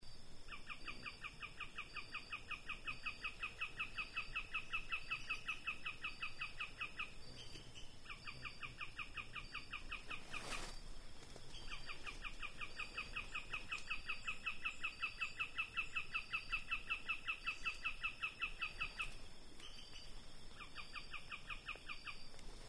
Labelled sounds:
Magdalena Tapaculo (Scytalopus rodriguezi)
- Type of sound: song
- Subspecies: yariguiorum
- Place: RNA Reinita Cielo Azul, San Vicente de Chucuri, Santander, Colombia
- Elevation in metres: 1850
- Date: 2013-06-18 15:00